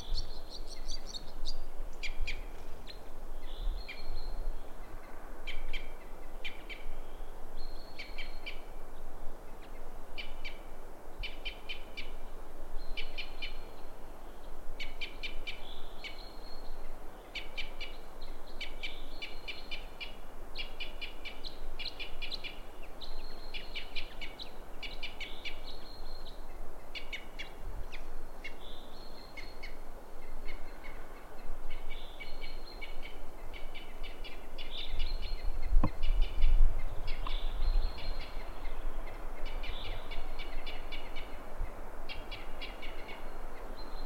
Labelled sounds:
Red Crossbill (Loxia curvirostra)